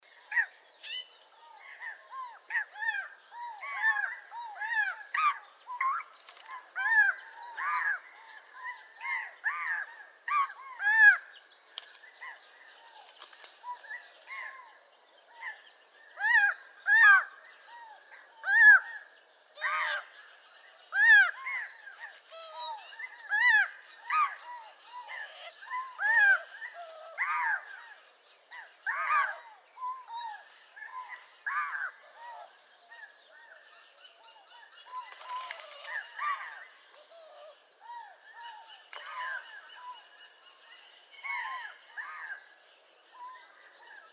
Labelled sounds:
Sinaloa Crow (Corvus sinaloae)
- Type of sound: call
- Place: Alamos, Sonora, Mexico
- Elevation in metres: 300
- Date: 2018-05-14 11:58